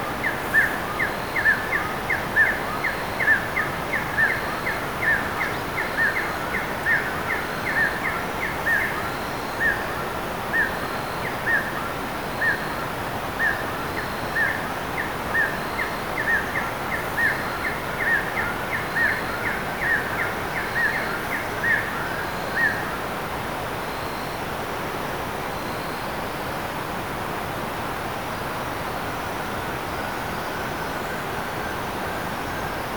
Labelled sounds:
Taiwan Partridge (Arborophila crudigularis)